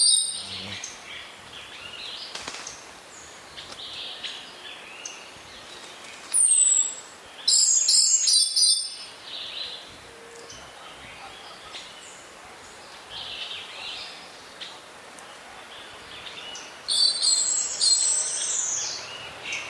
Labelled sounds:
Blacksmith Thrush (Turdus subalaris)
- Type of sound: song